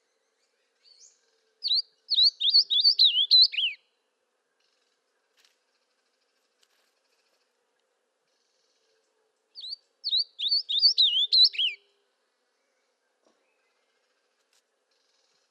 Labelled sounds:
Red-breasted Chat (Granatellus venustus)